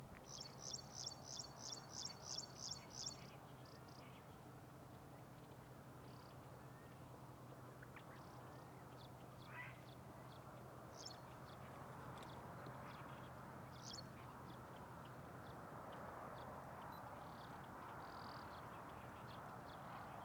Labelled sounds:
Delicate Prinia (Prinia lepida)
- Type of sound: call, song
- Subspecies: lepida
- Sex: male
- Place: Al Jubail, Jubail, Eastern Province, Saudi Arabia
- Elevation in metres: 0
- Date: 2021-11-19 07:30